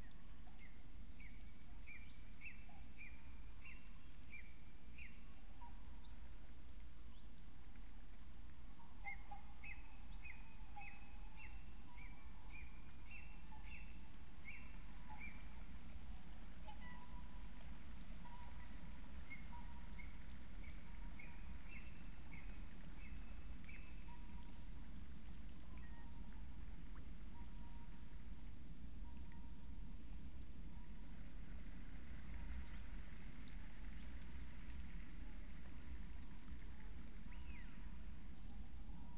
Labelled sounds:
Greater Spotted Eagle (Clanga clanga)